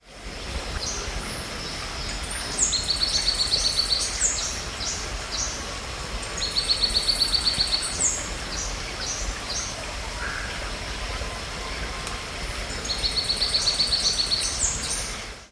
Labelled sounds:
Orange-bellied Manakin (Lepidothrix suavissima)
- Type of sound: song
- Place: La Escalera, Bolívar, Venezuela
- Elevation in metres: 1400
- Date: 2008-01-22 00:00